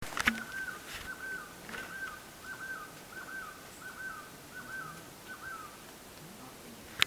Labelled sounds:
Golden-headed Quetzal (Pharomachrus auriceps)
- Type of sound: song
- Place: Mesenia Santa Ines, Andes Antioquia, Colombia
- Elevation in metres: 2600
- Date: 2014-06-26 16:30